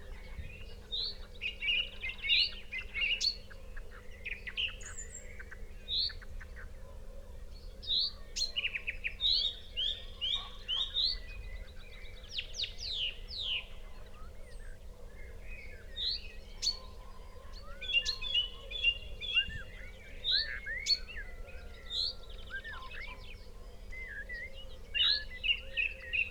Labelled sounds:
Song Thrush (Turdus philomelos)
- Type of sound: song